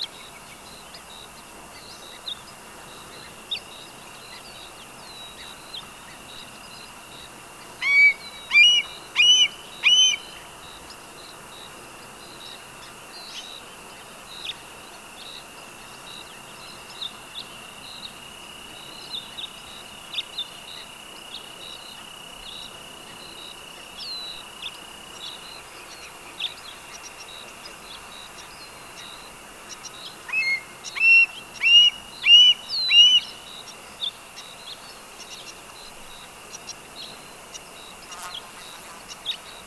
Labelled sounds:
Red-tailed Hawk (Buteo jamaicensis)
- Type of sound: call